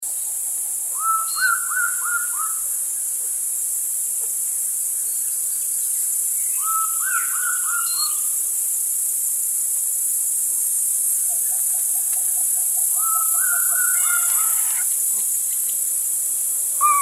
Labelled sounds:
Coquerel's Coua (Coua coquereli)
- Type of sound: song
- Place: Ankarafantsika National Park, Mahajanga Province, Madagascar
- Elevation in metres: 180
- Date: 2013-12-04 10:00